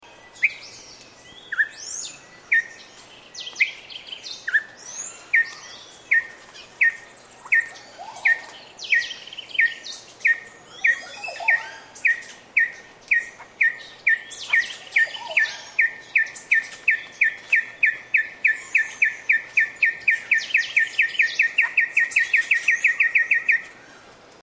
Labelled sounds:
Black-striped Sparrow (Arremonops conirostris)
- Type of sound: song
- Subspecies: striaticeps
- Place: Arenal Observatory Lodge, Fortuna, Costa Rica
- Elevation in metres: 730
- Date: 2011-03-11